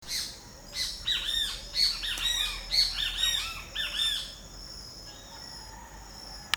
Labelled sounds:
Great Kiskadee (Pitangus sulphuratus)
- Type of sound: call, song
- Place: Saint-Laurent-du-Maroni, Saint Laurent Du Maroni, French Guiana
- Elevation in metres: 40
- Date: 2018-05-01 06:30